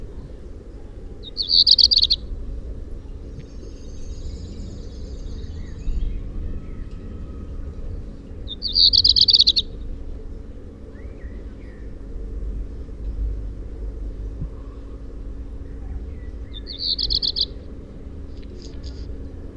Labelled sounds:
Black Redstart (Phoenicurus ochruros)
- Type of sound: song
- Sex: male
- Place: Neu Wulmstorf (Harburg, Niedersachsen), Germany
- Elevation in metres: 10
- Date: 2019-04-17 17:30